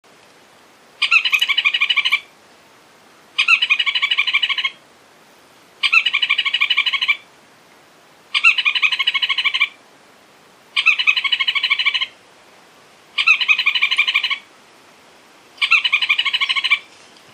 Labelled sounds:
White-eyed Foliage-gleaner (Automolus leucophthalmus)
- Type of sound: song
- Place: Aruanã - GO (near Aruanã), Aruanã, Goiás, Brazil
- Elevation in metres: 260
- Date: 2018-08-25 17:19